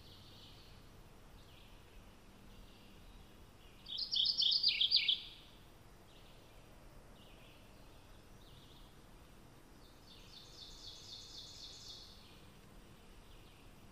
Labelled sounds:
Mourning Warbler (Geothlypis philadelphia)
- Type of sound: song